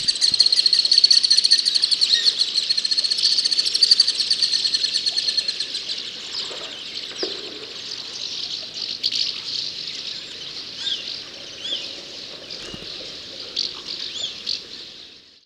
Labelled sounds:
Alpine Swift (Tachymarptis melba)
- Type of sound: begging call, call, flight call
- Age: adult, nestling
- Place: Monfragüe (near Torrejón el Rubio), Cáceres, Extremadura, Spain
- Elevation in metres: 260
- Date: 2023-06-06 07:00